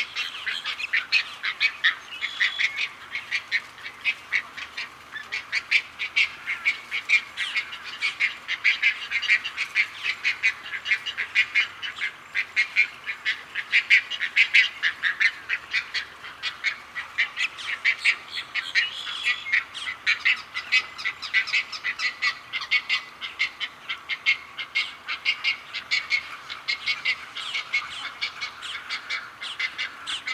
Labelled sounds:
Great Egret (Ardea alba)
- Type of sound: begging call